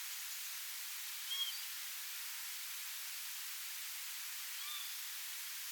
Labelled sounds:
Northern Lapwing (Vanellus vanellus)
- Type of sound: nocturnal flight call
- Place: Bremerhaven, Bremen, Germany
- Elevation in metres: 10
- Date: 2020-11-12 06:00